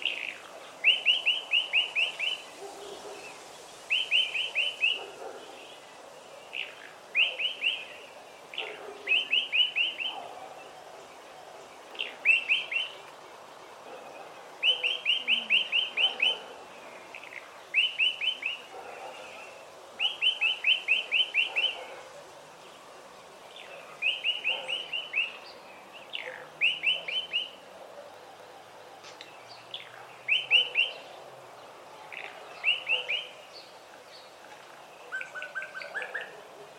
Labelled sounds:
Bokmakierie (Telophorus zeylonus)